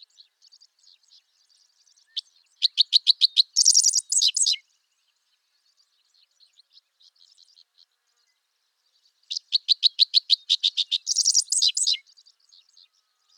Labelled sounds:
Dickcissel (Spiza americana)
- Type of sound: song